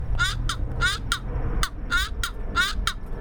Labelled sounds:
White-bellied Bustard (Eupodotis senegalensis)
- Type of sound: call
- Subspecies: erlangeri
- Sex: male
- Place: Nairobi National Park, Kenya
- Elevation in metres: 1540
- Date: 2023-04-01 16:00